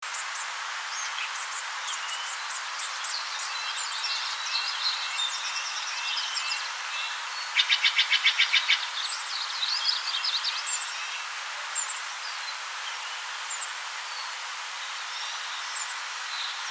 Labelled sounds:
Steller's Jay (Cyanocitta stelleri)
- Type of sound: call
- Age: adult
- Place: 2310 North Wygant Street, North Portland, Multnomah County, Oregon, United States
- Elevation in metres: 60
- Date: 2019-03-30 09:24